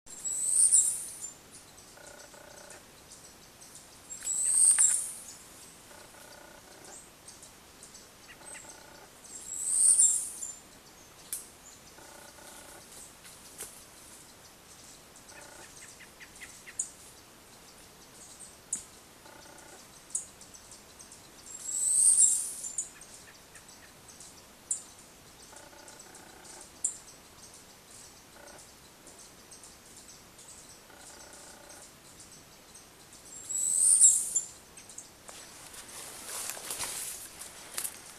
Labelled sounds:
Slaty Finch (Haplospiza rustica)
- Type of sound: call, song
- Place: Parque Regional Municipal (Astillero De San Marcos), San Marcos, Guatemala
- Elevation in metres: 2200
- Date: 2018-12-08 13:00